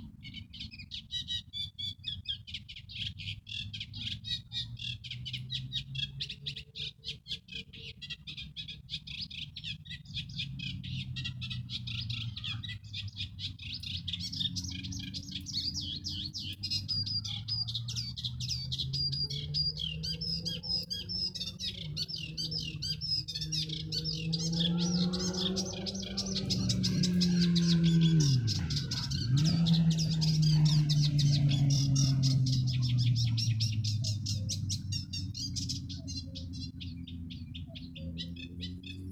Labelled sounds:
Eurasian Reed Warbler (Acrocephalus scirpaceus)
- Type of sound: song